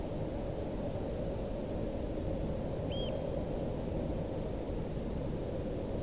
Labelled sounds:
Eurasian Oystercatcher (Haematopus ostralegus)
- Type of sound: nocturnal flight call
- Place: Roosendaal, Roosendaal, Noord-Brabant, Netherlands
- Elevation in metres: 10
- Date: 2020-05-16 02:30